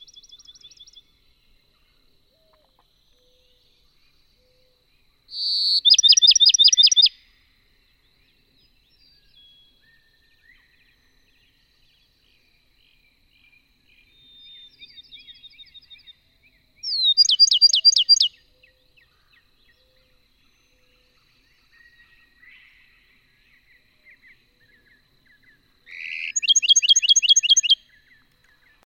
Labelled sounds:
Bachman's Sparrow (Peucaea aestivalis)
- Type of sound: song